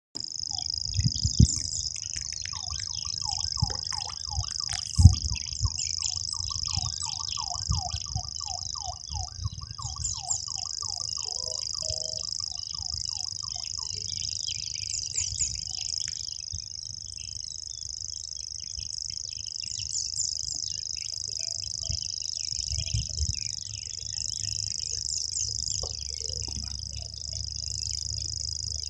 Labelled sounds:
Common Grasshopper Warbler (Locustella naevia)
- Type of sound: song
- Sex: male
- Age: adult
- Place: Vrabia, Tusnad, Harghita County, Romania
- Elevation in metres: 642
- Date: 2022-05-27 10:00